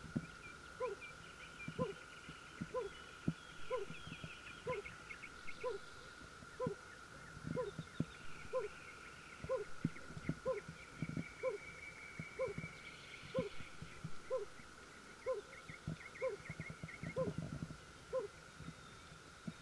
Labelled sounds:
Pallid Scops Owl (Otus brucei)
- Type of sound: song